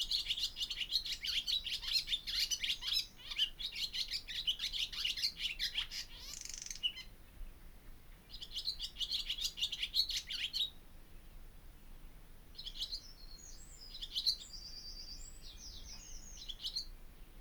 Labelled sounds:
Barn Swallow (Hirundo rustica)
- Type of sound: song